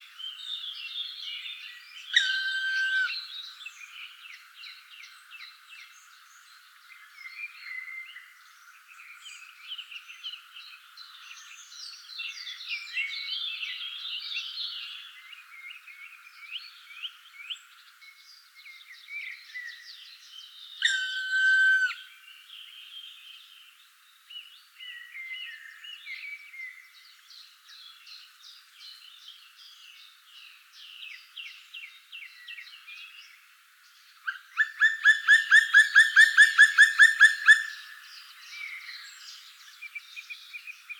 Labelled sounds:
Black Woodpecker (Dryocopus martius)
- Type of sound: call, flight call, song
- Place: Augsburg, Siebentischwald, naer Lech km:49, 8, Germany
- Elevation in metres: 500
- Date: 2013-06-27 08:00
- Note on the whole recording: in mixed forest - a pair